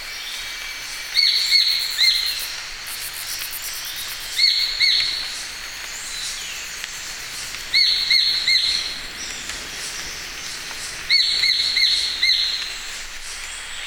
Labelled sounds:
Black-billed Treehunter (Thripadectes melanorhynchus)
- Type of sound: song